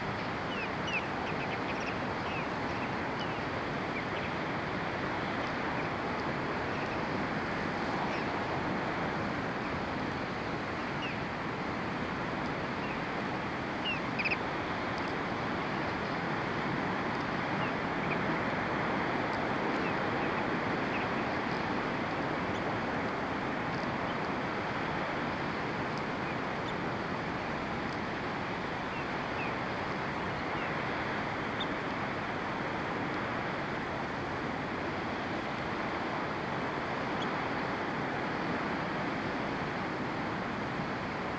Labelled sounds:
Ruddy Turnstone (Arenaria interpres)
- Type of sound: flight call, nocturnal flight call
- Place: Ouessant, Finistère, Bretagne, France
- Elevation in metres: 20
- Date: 2020-08-23 01:00